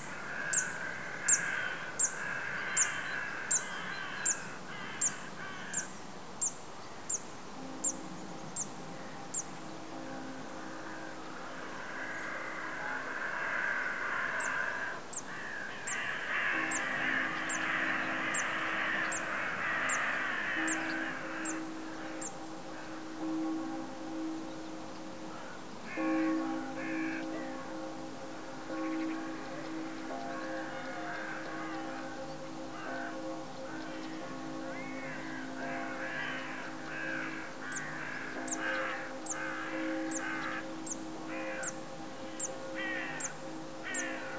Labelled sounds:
Zitting Cisticola (Cisticola juncidis)
- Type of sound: song